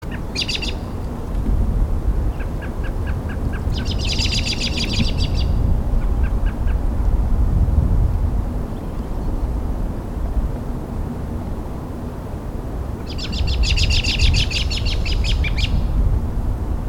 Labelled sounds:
American Robin (Turdus migratorius)
- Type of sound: call
- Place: Oyster Bay, Nassau, New York, United States
- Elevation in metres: 10
- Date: 2015-04-08 19:00